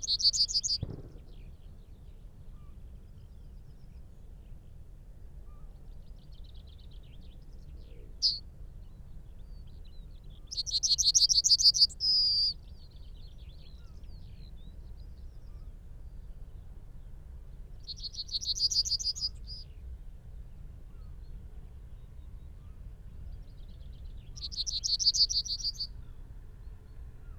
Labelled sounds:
Yellowhammer (Emberiza citrinella)
- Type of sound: song